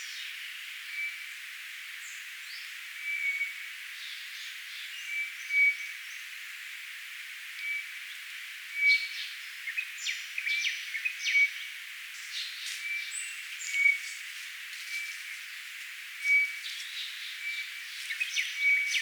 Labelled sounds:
Dark Batis (Batis crypta)
- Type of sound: call